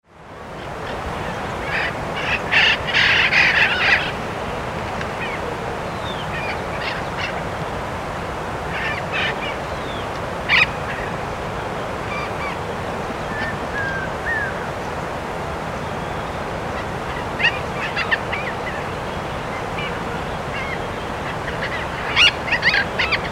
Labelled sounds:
Yellow-eared Parrot (Ognorhynchus icterotis)
- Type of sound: call
- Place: Cotopaxi: Las Palmas, Ecuador
- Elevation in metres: 2340
- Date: 1995-08-08 18:09